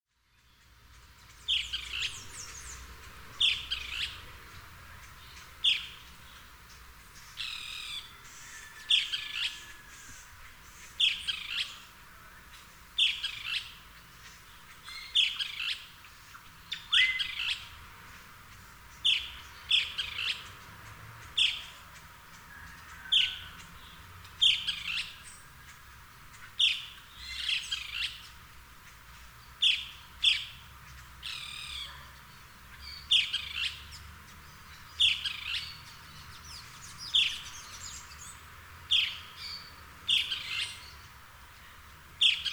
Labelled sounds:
Boat-billed Flycatcher (Megarynchus pitangua)
- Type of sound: call
- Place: Mejicanos, San Salvador, San Salvador, El Salvador
- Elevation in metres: 750
- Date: 2013-08-24 09:30